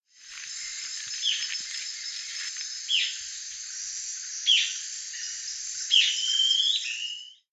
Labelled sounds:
White-throated Antbird (Oneillornis salvini)
- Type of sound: call
- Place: Pantiacolla Lodge, Madre de Dios, Peru
- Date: 2009-07-27 16:00
- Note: ID certainty 100%. (Archiv. tape 545 side A track 90 seq. B)